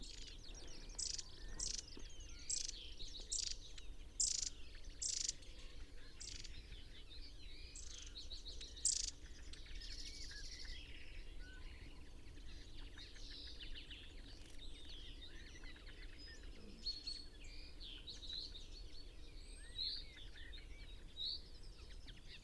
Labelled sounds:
Long-tailed Tit (Aegithalos caudatus)
- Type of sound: call
- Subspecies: rosaceus
- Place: Ryedale District (near Helperthorpe), North Yorkshire, England, United Kingdom
- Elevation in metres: 80
- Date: 2023-04-02 06:51